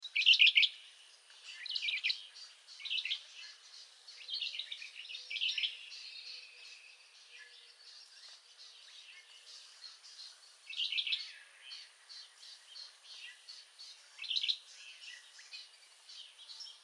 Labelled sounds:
Crissal Thrasher (Toxostoma crissale)
- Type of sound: call
- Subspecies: crissale
- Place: San Bernardino National Wildlife Refuge, Cochise County, Arizona, United States
- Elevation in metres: 1100
- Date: 2020-07-15 12:01
- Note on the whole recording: at least two birds calling in a dense thicket, joined by a third coming silently from outside of the thicket; I have no idea what was going on inside the thicket; my guess is a family group; interval shortened at 5:41 by 19 seconds to remove partial annotation